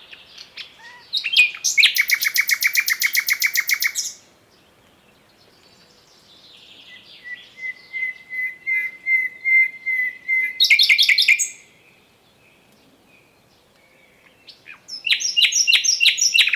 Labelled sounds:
Common Nightingale (Luscinia megarhynchos)
- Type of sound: song